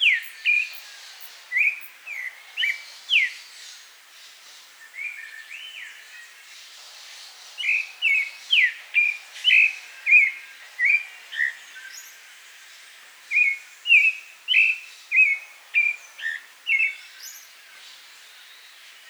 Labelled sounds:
Creamy-bellied Thrush (Turdus amaurochalinus)
- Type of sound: song